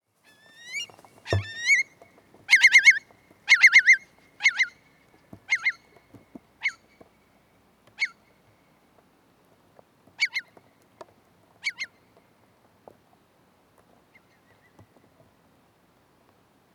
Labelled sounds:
Eurasian Curlew (Numenius arquata)
- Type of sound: alarm call, flight call
- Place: Vuostimo Pyhä th P (near Vuostimo), Itä-Lappi, Lappi, Finland
- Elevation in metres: 150
- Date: 2023-06-17 15:00